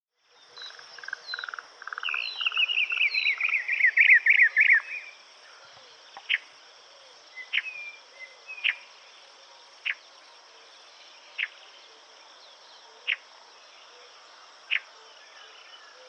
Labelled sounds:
Brown-crowned Tchagra (Tchagra australis)
- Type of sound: song
- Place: Kilimanjaro Golf and Wildlife Estate, Usa River, Arusha, Tanzania
- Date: 2019-11-10 07:00
- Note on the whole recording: Song in display flight and call